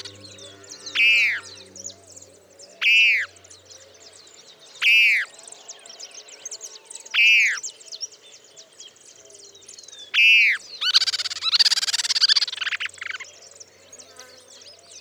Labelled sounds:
Suiriri Flycatcher (Suiriri suiriri)